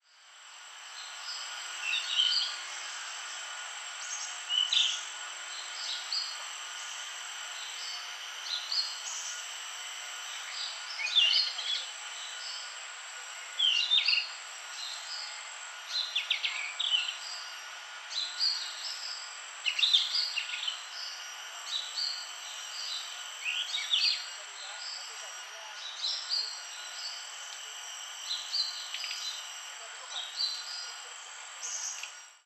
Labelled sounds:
Yellow-rumped Flycatcher (Ficedula zanthopygia)
- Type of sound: subsong
- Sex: male
- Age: adult
- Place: Ketam Mangroves, Pulau Ubin, Singapore
- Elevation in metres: 10
- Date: 2021-02-06 10:30